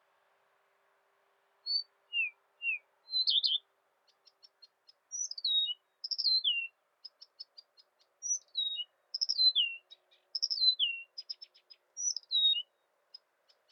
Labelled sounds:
Blyth's Reed Warbler (Acrocephalus dumetorum)
- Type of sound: song